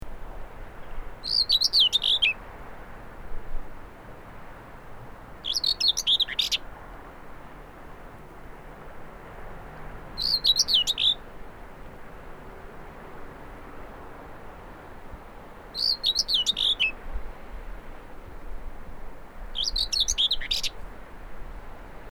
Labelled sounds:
Common Whitethroat (Curruca communis)
- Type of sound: song
- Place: Aberdaron (near Uwchmynydd), Gwynedd, Wales, United Kingdom
- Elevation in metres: 20
- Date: 2022-07-02 12:00
- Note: Song phrases from bird in coastal scrub